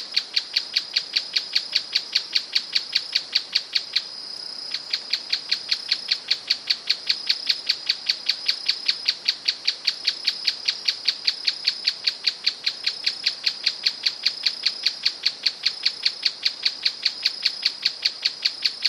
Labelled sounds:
Mouse-colored Tapaculo (Scytalopus speluncae)
- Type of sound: song